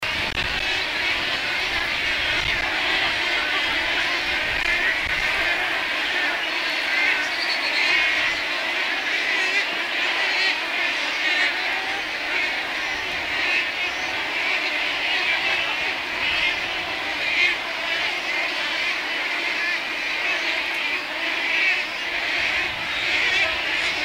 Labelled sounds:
Wood Stork (Mycteria americana)
- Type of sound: call
- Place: Pouratis Pond, Everglades National Park, Miami-Dade Co., Florida, United States
- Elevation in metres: 0
- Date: 2013-04-09 10:30
- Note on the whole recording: From the large breeding colony visible from the parking lot